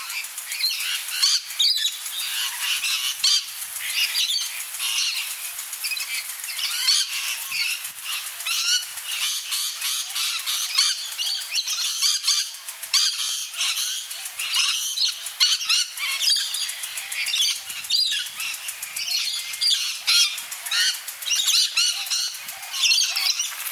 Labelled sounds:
Red-collared Lorikeet (Trichoglossus rubritorquis)
- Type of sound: call